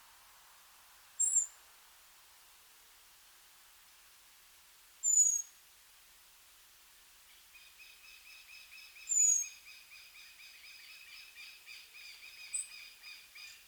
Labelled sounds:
Chestnut-backed Tanager (Stilpnia preciosa)
- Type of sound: call
- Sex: male
- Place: Doutor Pedrinho, Santa Catarina, Brazil
- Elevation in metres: 500
- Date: 2015-06-24 11:02